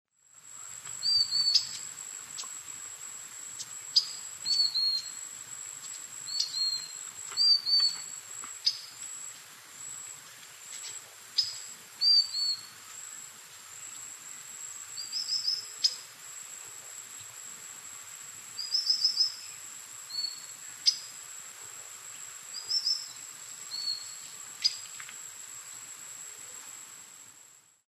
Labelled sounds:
Scrub Euphonia (Euphonia affinis)
- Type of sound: song
- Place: Teustepe, Nicaragua
- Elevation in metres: 300